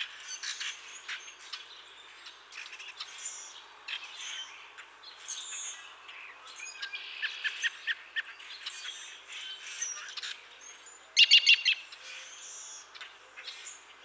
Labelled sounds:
American Robin (Turdus migratorius)
- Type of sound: call